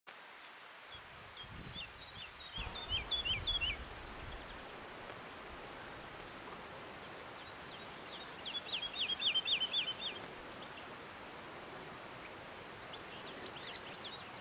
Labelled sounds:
Woodlark (Lullula arborea)
- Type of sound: song
- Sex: male
- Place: cerca del pantano de la minilla, sevilla, andalucía, Spain
- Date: 2015-05-27
- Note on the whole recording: El hábitat consiste en bosque mediterráneo de quercíneas y acebuches mezclado con matorral. El suelo es más bien escarpado y hay algunos valles en los que se acumula más la humedad y son de carácter más humbrío. También hay algunos cultivos y la zona está salpicada de construcciones destinadas al ganado, como almacenes, cercados, etc